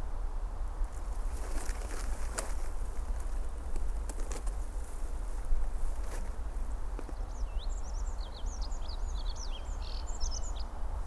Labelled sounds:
Olive-backed Pipit (Anthus hodgsoni)
- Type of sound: song